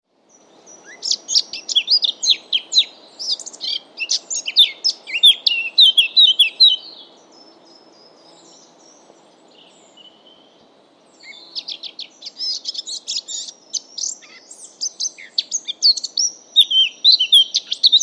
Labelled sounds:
Eurasian Blackcap (Sylvia atricapilla)
- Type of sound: song
- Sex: male
- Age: adult
- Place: As Cañoteiras, Graña de Umia, Forcarei, Galicia, Spain
- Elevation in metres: 600
- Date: 2022-02-28 13:30